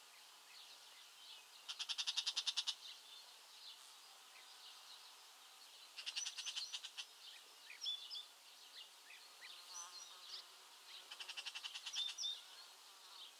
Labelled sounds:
Woodchat Shrike (Lanius senator)